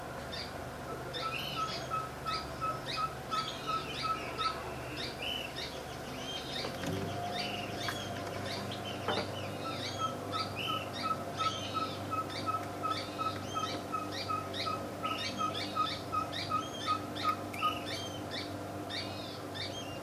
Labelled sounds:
Ferruginous Pygmy Owl (Glaucidium brasilianum)
- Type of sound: song
- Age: adult
- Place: Condomínio Mansões do Araguaia - Nova Crixás, Goiás, Brazil
- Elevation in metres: 240
- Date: 2023-10-13 10:54
- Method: in the hand